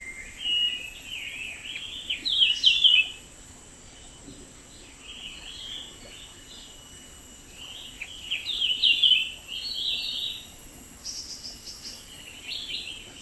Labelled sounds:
Puff-backed Bulbul (Euptilotus eutilotus)
- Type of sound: song
- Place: SAFE project, Sabah, Borneo, Malaysia
- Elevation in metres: 180
- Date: 2015-08-10 08:30
- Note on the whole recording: Single bird feeding and singing along a riparian reserve through Oil Palm